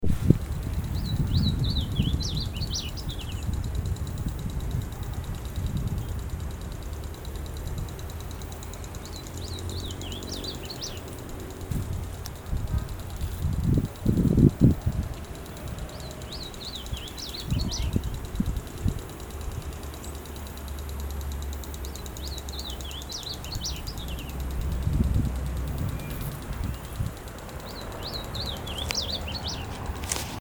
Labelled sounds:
Grey-crowned Yellowthroat (Geothlypis poliocephala)
- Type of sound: song
- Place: Tegucigalpa, Departamento de Francisco Morazán, Honduras
- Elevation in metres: 1000
- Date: 2019-07-04 07:30